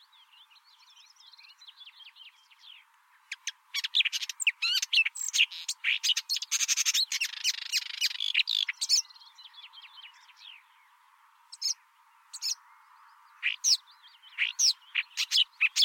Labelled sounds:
Marsh Warbler (Acrocephalus palustris)
- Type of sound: song